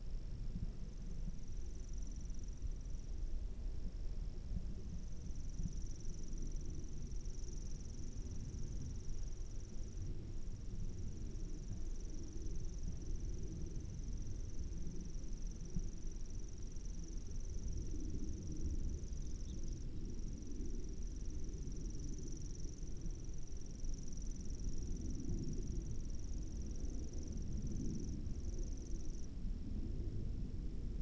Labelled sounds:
Common Grasshopper Warbler (Locustella naevia)
- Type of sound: song
- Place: Arrondissement de Verviers (near Spa), Liège, Wallonia, Belgium
- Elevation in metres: 550
- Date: 2023-06-28 23:30
- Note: Nocturnal song